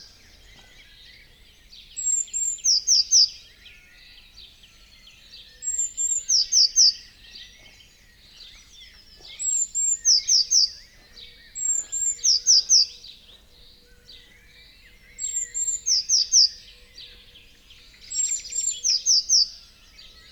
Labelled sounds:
Eurasian Blue Tit (Cyanistes caeruleus)
- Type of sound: song
- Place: Ryedale District (near Helperthorpe), North Yorkshire, England, United Kingdom
- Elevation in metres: 80
- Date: 2015-04-28